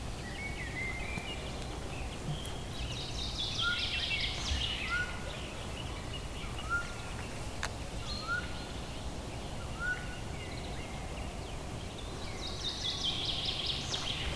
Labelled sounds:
Eurasian Jay (Garrulus glandarius)
- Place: Puszcza Bydgoska-Nadleśnictwo Gniewkowo, powiat inowrocławski, Poland
- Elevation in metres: 90
- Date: 2023-03-25 05:20
- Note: It's a call Buzzard, Jay or Tawny owl or maybe something else?